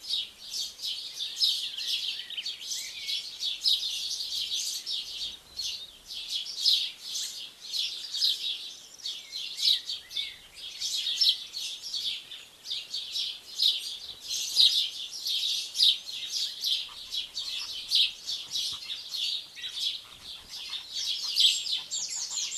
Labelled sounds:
House Sparrow (Passer domesticus)